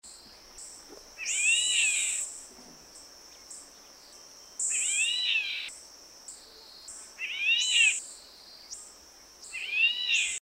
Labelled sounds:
Maroon Oriole (Oriolus traillii)
- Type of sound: call
- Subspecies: traillii
- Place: Kori La, Mongar, Bhutan
- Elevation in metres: 2000
- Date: 2012-11-19 12:30
- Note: Filtered for bug noise with some of it cut out